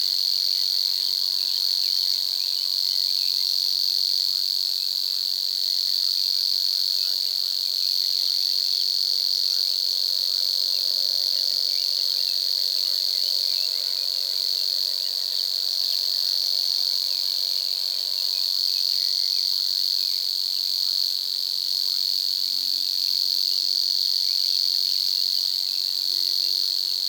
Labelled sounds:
Savi's Warbler (Locustella luscinioides)